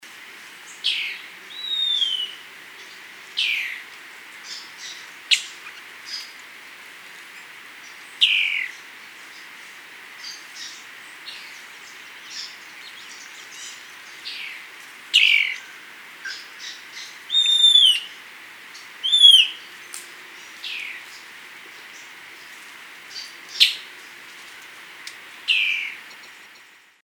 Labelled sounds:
Spot-backed Antshrike (Hypoedaleus guttatus)
- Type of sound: call
- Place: Intervales State Park. Carmo road, Brazil
- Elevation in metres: 600
- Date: 2002-08-13 16:15
- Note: Primary montane forest